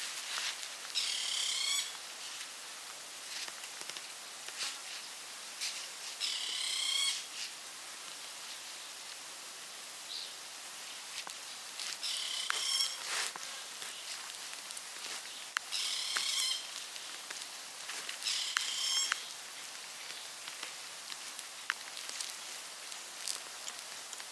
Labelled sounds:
Boat-billed Flycatcher (Megarynchus pitangua)
- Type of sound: call
- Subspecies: mexicanus
- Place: Ecoparque El Espino, La Libertad, El Salvador
- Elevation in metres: 1100
- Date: 2016-12-26 09:00
- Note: Dry secondary forest, overgrown coffee plantation. Recording amplified and filtered